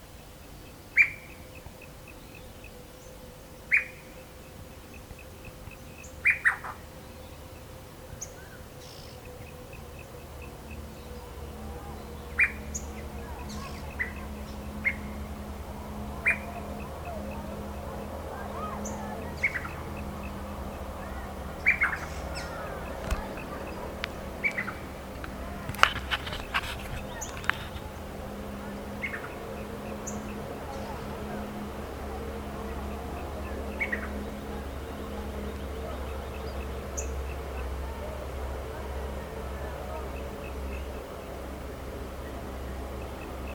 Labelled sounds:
Bicolored Wren (Campylorhynchus griseus)